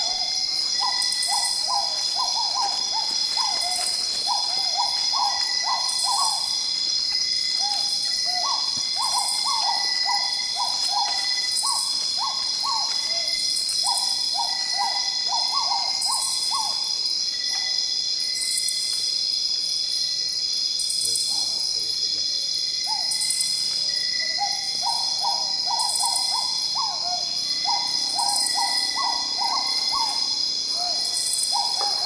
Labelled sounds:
Luzon Hawk-Owl (Ninox philippensis)
- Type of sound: call
- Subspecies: centralis
- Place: Rajah Sikatuna NP, Bohol, Philippines
- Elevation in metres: 380
- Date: 2014-03-17 19:10
- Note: Two birds seen and heard after responding to playback